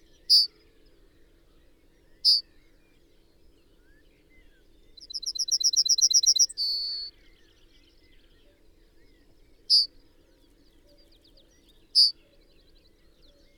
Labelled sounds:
Yellowhammer (Emberiza citrinella)